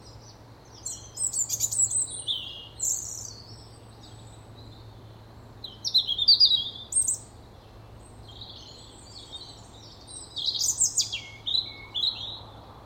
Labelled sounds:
European Robin (Erithacus rubecula)
- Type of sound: song
- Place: Poitiers, Vienne, Nouvelle-Aquitaine, France
- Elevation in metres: 80
- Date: 2018-05-16 22:00
- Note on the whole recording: River bank, at nightfall